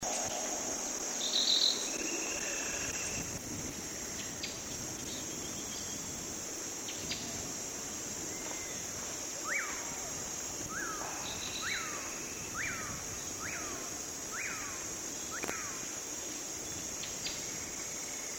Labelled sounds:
Golden-sided Euphonia (Euphonia cayennensis)
- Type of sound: song
- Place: Manaus. INPA tower on ZF-2, Brazil
- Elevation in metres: 110
- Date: 1998-12-14 07:47
- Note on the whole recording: terra firme forest - recorded from tower